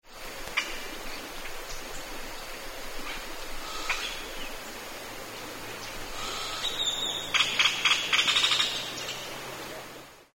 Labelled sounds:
Great-tailed Grackle (Quiscalus mexicanus)
- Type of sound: song
- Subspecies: mexicanus
- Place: motagua valley, Guatemala
- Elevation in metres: 300
- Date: 2011-02-16 07:00